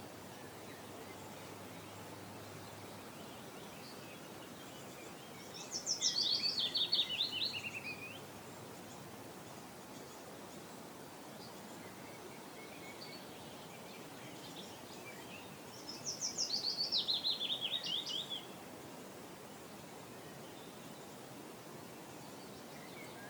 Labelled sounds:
Willow Warbler (Phylloscopus trochilus)
- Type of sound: song